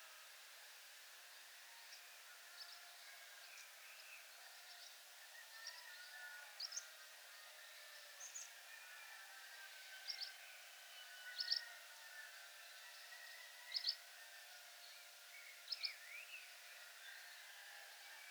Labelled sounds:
Meadow Pipit (Anthus pratensis)
- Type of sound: flight call, nocturnal flight call
- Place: Aljarafe (near Sanlúcar la Mayor), Sevilla, Andalucía, Spain
- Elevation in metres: 140
- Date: 2024-03-12 05:40